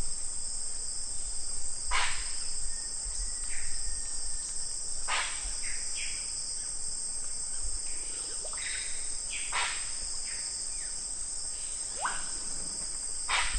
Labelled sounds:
Casqued Oropendola (Cacicus oseryi)